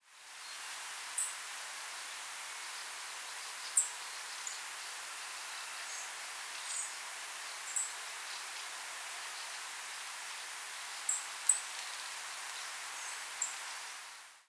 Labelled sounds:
Song Thrush (Turdus philomelos)
- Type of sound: call, flight call
- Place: Gemeinde Schlins (near Schlins), Feldkirch, Vorarlberg, Austria
- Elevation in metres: 500
- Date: 2021-08-08 09:30